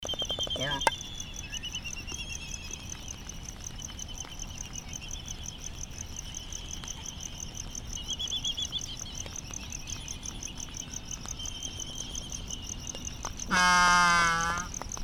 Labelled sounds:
Laysan Albatross (Phoebastria immutabilis)
- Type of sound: begging call, call, song
- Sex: female, male
- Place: Sand Island Midway Atoll, United States
- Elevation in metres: 10
- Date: 2012-03-14 06:15
- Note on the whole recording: Laysan albatross pair dancing ... open mics ... and the ubiquitous unknown and thus far unnamed cricket